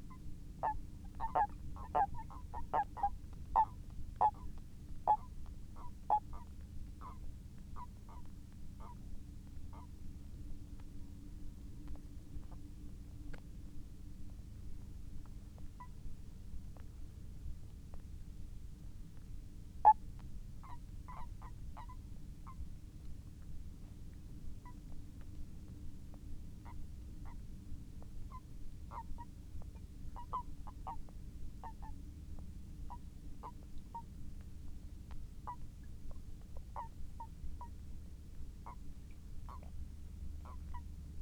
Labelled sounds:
Common Toad (Bufo bufo)
- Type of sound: advertisement call